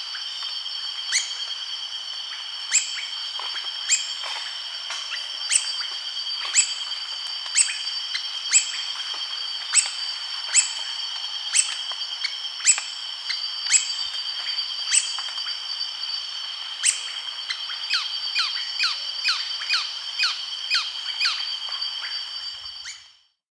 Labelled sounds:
Ochre-bellied Flycatcher (Mionectes oleagineus)
- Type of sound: song